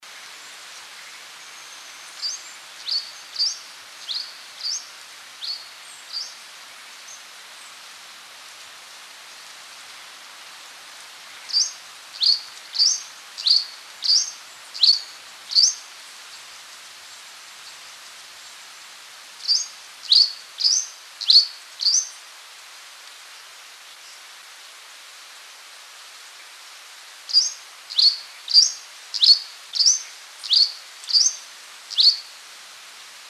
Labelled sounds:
Patagonian Sierra Finch (Phrygilus patagonicus)
- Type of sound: song
- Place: Río Lenca, Parque Nacional Alerce Andino, Llanquihue, Los Lagos, Chile
- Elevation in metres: 150
- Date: 2020-02-25 12:30